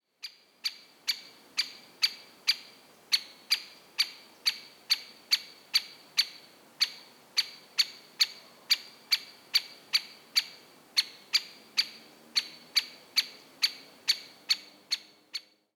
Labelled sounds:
Great Spotted Woodpecker (Dendrocopos major)
- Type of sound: call
- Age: adult
- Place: Gmina Krzemieniewo (near Bojanice), leszczyński, Wielkopolskie, Poland
- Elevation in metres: 100
- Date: 2021-08-08 20:20
- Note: Excited bird on the top of a Birch, just before flying to the hole in the tree, propably to spend a night. ME 66, Tascam DR-100 MK III